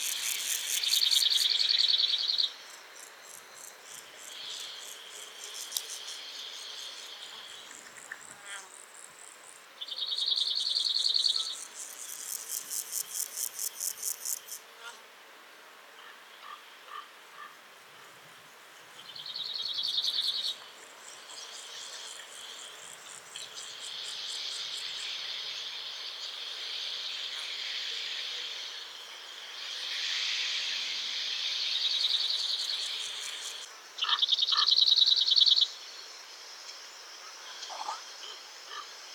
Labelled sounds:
Cirl Bunting (Emberiza cirlus)
- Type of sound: song